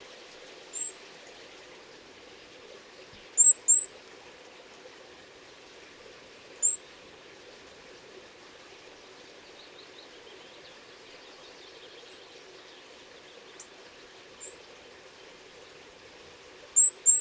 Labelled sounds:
Goldcrest (Regulus regulus)
- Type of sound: alarm call
- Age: adult
- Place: Kielder Forest, Northumberland, England, United Kingdom
- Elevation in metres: 240
- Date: 1999-05-16 10:30
- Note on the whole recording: alarm (to recordist) near nest with young